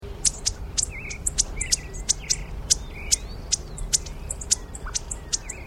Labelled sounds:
Black-capped Warbling Finch (Microspingus melanoleucus)
- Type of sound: call
- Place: Samaipata, Santa Cruz, Bolivia
- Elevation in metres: 1630
- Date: 1992-12-27